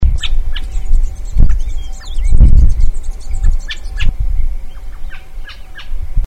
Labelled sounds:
Great Thrush (Turdus fuscater)
- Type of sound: song
- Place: Parque Natural Sumapaz, Laguna de Chisaca, Colombia
- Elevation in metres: 3800
- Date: 2011-08-15 08:00